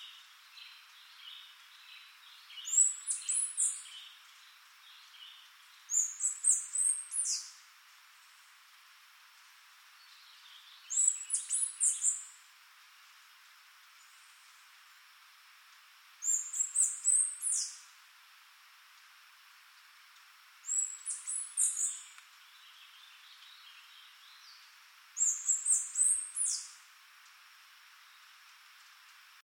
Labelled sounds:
Chestnut-capped Brushfinch (Arremon brunneinucha)